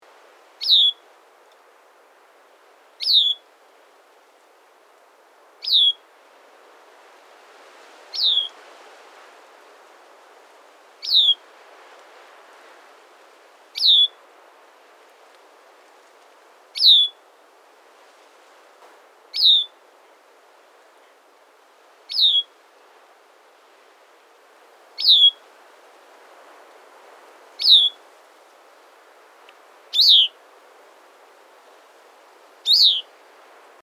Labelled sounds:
Bicknell's Thrush (Catharus bicknelli)
- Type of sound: call
- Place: Jefferson Notch, Coos Co., New Hampshire, United States
- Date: 2008-06-24 19:00